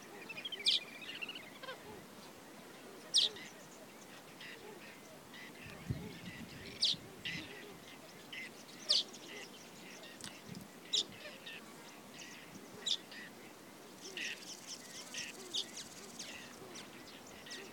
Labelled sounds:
Little Grebe (Tachybaptus ruficollis)
- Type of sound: call